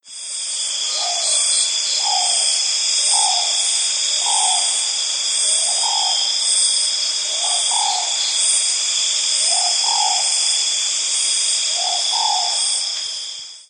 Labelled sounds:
Ochre-bellied Boobook (Ninox ochracea)
- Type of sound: song
- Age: adult
- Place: Palolo, Sulawesi Tengah, Indonesia
- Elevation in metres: 600
- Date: 2012-06-26 04:00